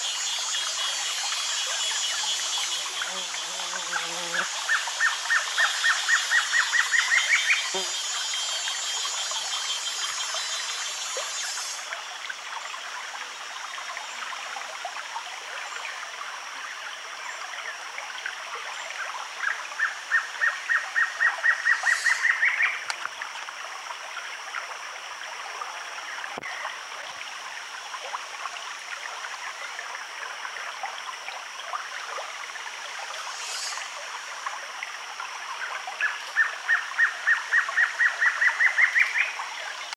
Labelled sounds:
Black-crested Antshrike (Sakesphorus canadensis)
- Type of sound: song